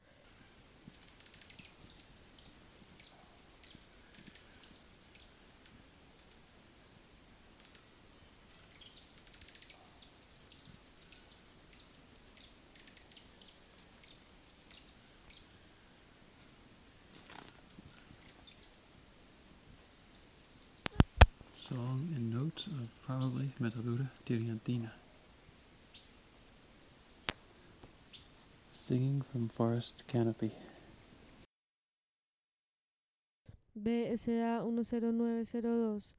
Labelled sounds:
Tyrian Metaltail (Metallura tyrianthina)
- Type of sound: song,call
- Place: Cundinamarca, Guasca, Reserva Forestal Río Blanco, Finca Carpatos, Palacio, Colombia
- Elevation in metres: 2800
- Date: 1992-06-14